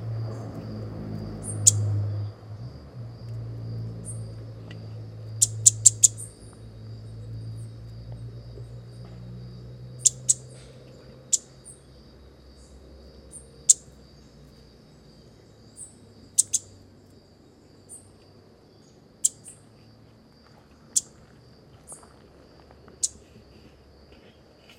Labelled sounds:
Black-and-white Warbler (Mniotilta varia)
- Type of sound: call